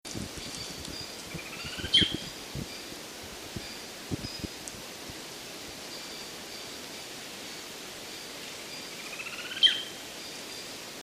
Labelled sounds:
Greyish Mourner (Rhytipterna simplex)
- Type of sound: song
- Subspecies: simplex
- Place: Fazenda Cupido e Refúgio, Linhares - ES, Brazil
- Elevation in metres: 60
- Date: 2013-02-03 14:30